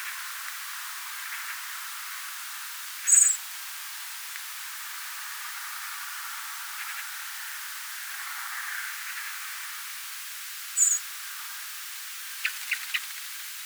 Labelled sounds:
Common Blackbird (Turdus merula)
- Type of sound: call
- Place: Embalse de Selga de Ordás, León, Castilla y León, Spain
- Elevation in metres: 950
- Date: 2023-01-29 09:30